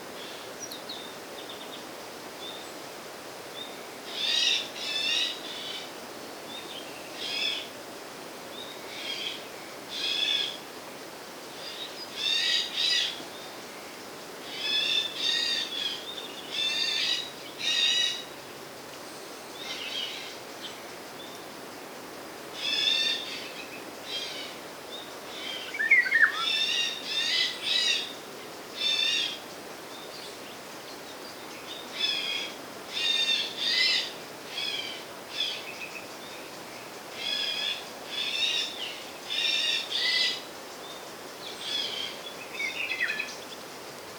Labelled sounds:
Eurasian Jay (Garrulus glandarius)
- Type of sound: alarm call